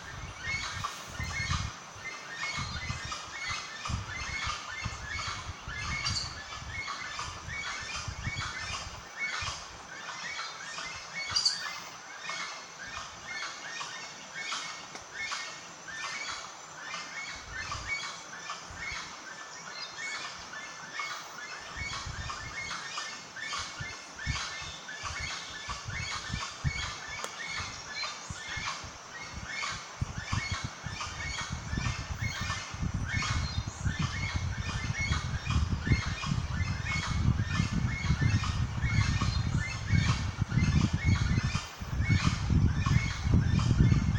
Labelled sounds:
Grey-headed Chachalaca (Ortalis cinereiceps)
- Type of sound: alarm call